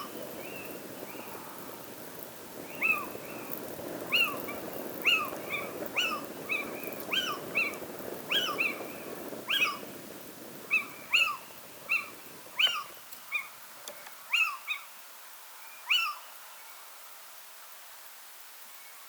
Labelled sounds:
Little Owl (Athene noctua)